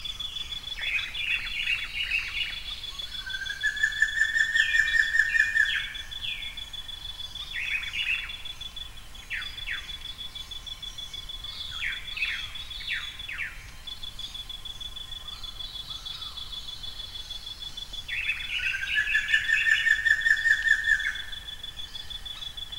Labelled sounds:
Giant Antshrike (Batara cinerea)
- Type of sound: call
- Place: Intervales National Park, Sao Paulo, Brazil
- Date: 2004-08-05 08:30
- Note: ID certainty 100%. (Archiv. tape 330 side B track 32 seq. A)